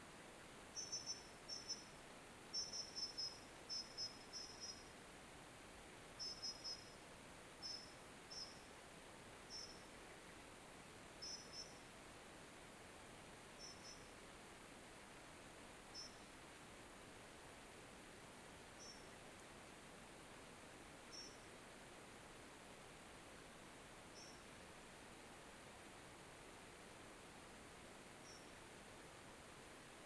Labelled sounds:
Dunnock (Prunella modularis)
- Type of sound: call
- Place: Dubrava, Brescki rajon, Brest Region, Belarus
- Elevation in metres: 160
- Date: 2021-10-13 07:20